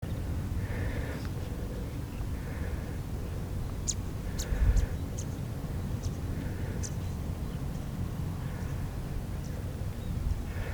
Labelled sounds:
Paddyfield Pipit (Anthus rufulus)
- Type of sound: flight call
- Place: Natural Heritage Area Trang, Diên Khánh, Khánh Hòa, Vietnam
- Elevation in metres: 10
- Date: 2016-01-02 09:00